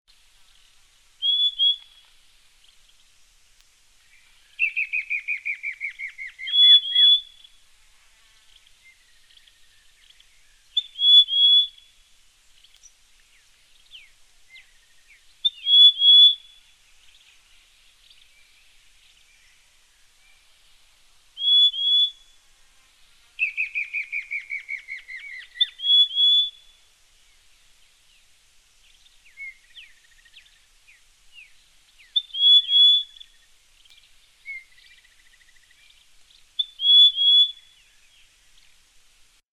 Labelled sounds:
Trinidad Euphonia (Euphonia trinitatis)
- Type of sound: call
- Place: Quibor - Sanare road, Lara, Venezuela
- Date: 2000-07-22 09:00
- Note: ID certainty 100%. (Archiv. tape 111 side A track 25 seq. A)